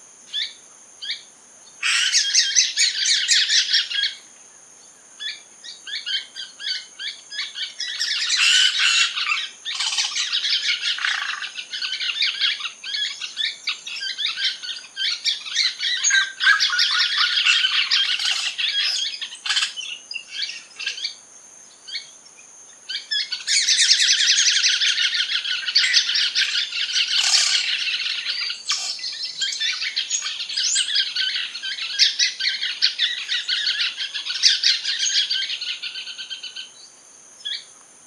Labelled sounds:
Rusty-backed Spinetail (Cranioleuca vulpina)
- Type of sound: song